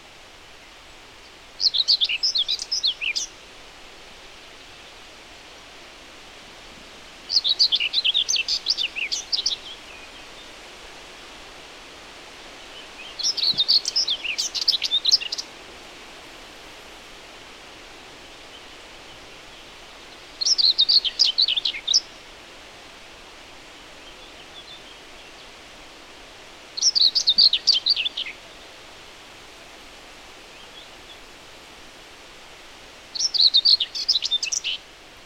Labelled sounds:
Common Whitethroat (Curruca communis)
- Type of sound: song